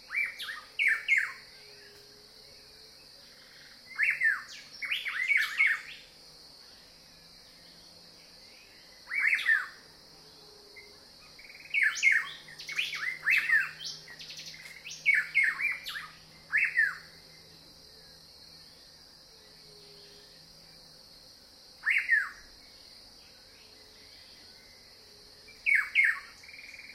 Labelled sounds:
Rosy Thrush-tanager (Rhodinocichla rosea)
- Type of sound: song